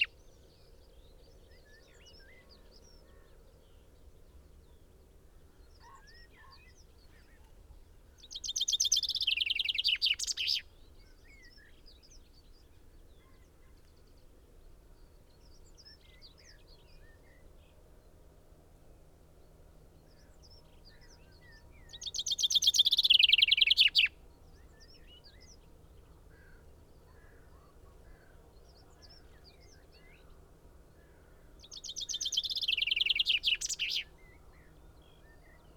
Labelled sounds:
Common Chaffinch (Fringilla coelebs)
- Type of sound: song